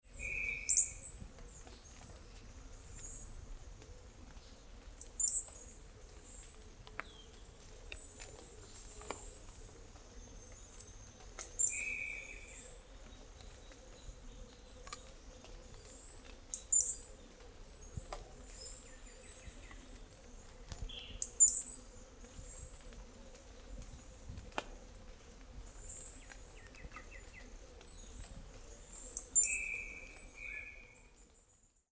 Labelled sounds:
Uniform Finch (Haplospiza unicolor)
- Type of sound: song
- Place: São José dos Pinhais, São José dos Pinhais, Paraná, Brazil
- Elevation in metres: 900
- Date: 2015-03-09 08:00